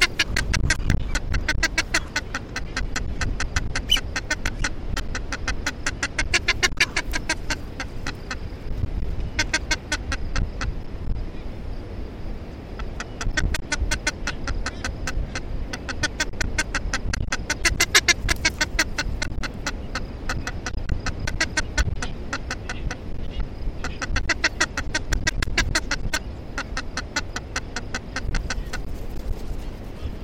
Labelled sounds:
Masked Booby (Sula dactylatra)